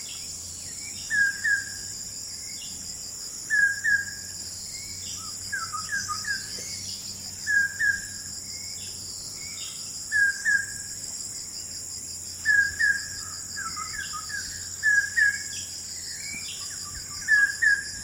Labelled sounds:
Moustached Hawk-Cuckoo (Hierococcyx vagans)
- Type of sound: song
- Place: Lower Kinabatangan River, Sabah, Borneo, Malaysia
- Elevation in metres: 10
- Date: 2015-08-16 08:00